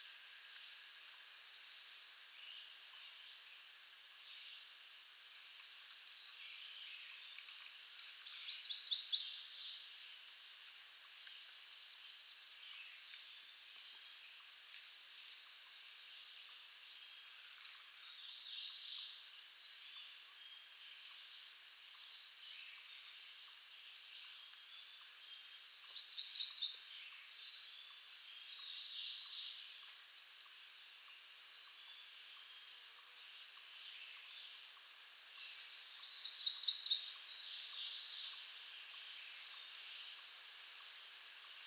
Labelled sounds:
American Redstart (Setophaga ruticilla)
- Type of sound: song